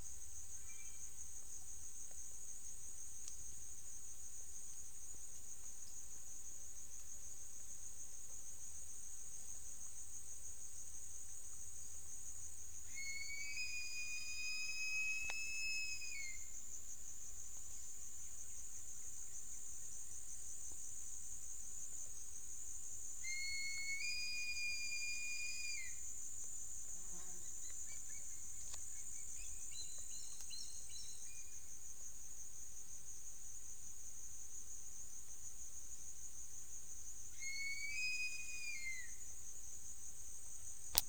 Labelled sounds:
Great Black Hawk (Buteogallus urubitinga)
- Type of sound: call